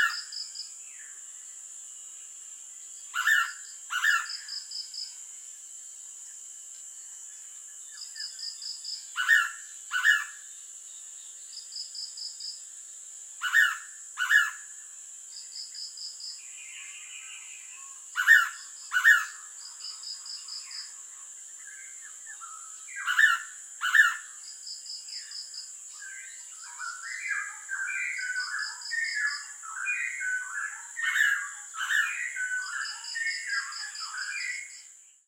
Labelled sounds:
Blue-winged Pitta (Pitta moluccensis)
- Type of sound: song